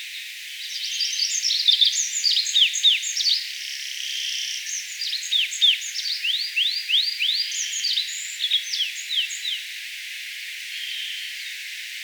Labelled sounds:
Olive-backed Pipit (Anthus hodgsoni)
- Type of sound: song